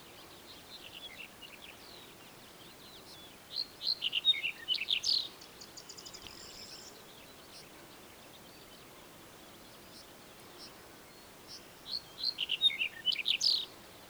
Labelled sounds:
Black-headed Bunting (Emberiza melanocephala)
- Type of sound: song
- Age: adult
- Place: Nurgöz, Aksaray Merkez, Aksaray, Turkey
- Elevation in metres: 1100
- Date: 2010-06-25 05:50
- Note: Unmodified. Bushes between arable lands